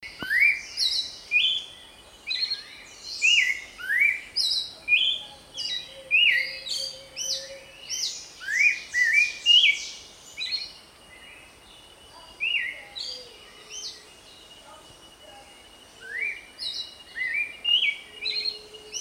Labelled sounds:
Sao Tome Thrush (Turdus olivaceofuscus)
- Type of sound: song
- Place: Caué, São Tomé, Sao Tome
- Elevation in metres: 100
- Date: 2016-08-06 14:24